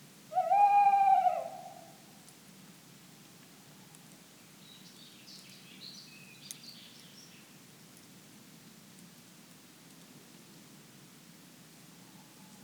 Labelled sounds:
Tawny Owl (Strix aluco)
- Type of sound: song